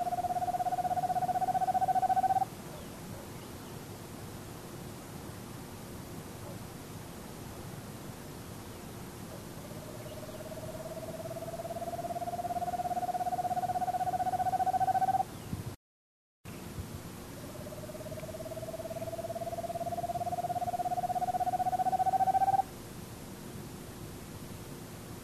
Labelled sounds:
Undulated Antpitta (Grallaria squamigera)
- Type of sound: song